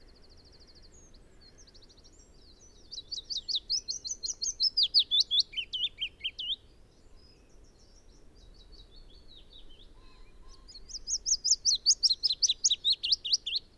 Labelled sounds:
Willow Warbler (Phylloscopus trochilus)
- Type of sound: song